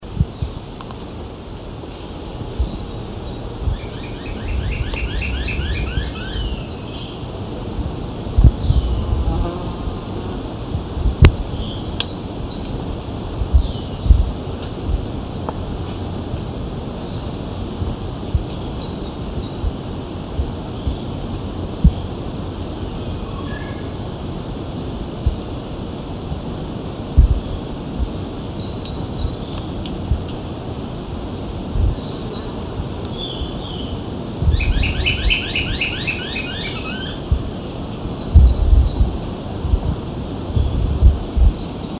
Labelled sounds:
Brown-billed Scythebill (Campylorhamphus pusillus)
- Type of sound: song?
- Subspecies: pusillus
- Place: Morona-Santiago: w-slope Cord. de Cutucú, Ecuador
- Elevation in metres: 1610
- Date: 2002-08-19 10:00